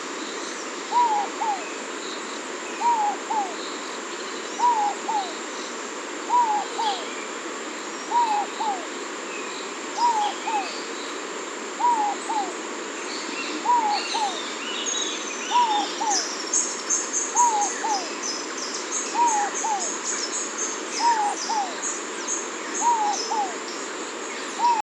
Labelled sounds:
Inca Dove (Columbina inca)
- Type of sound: song